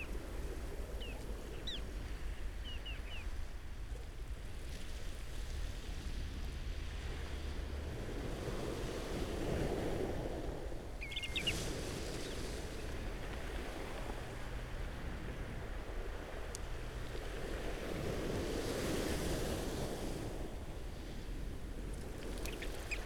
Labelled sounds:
Ruddy Turnstone (Arenaria interpres)
- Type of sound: call